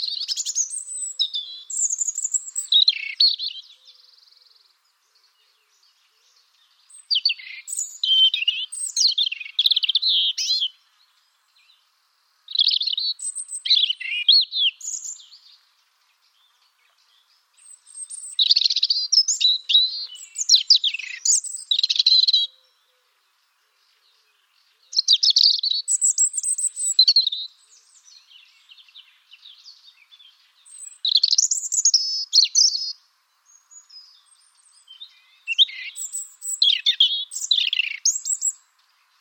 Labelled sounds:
European Robin (Erithacus rubecula)
- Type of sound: song